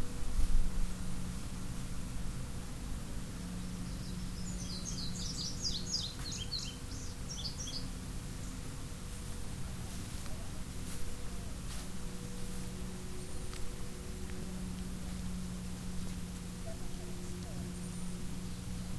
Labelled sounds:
Indigo Bunting (Passerina cyanea)
- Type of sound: song